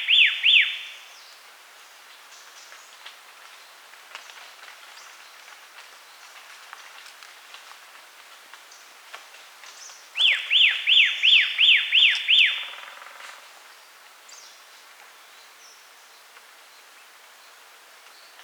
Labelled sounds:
Himalayan Cutia (Cutia nipalensis)
- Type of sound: song